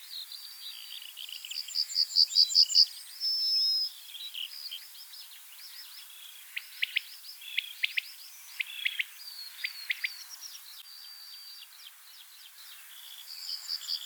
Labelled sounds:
Common Quail (Coturnix coturnix)
- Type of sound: song